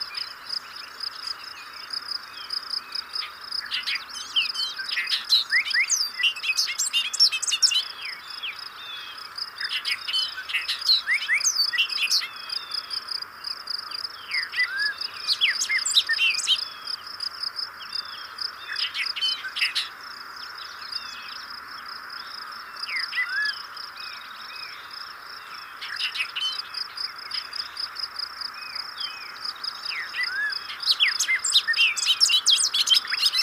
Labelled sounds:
Bobolink (Dolichonyx oryzivorus)